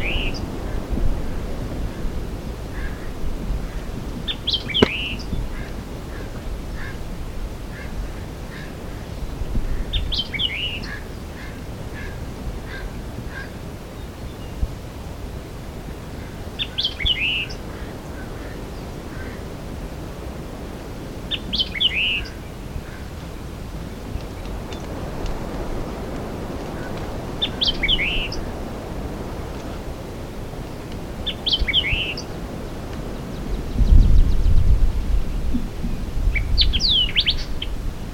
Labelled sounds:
White-eyed Vireo (Vireo griseus)
- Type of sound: song